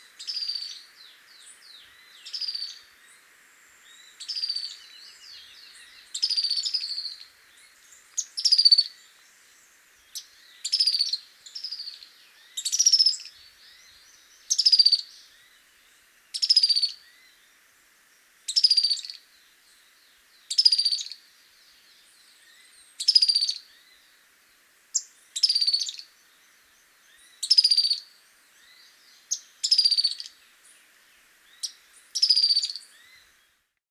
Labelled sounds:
Marcapata Spinetail (Cranioleuca marcapatae)
- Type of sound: song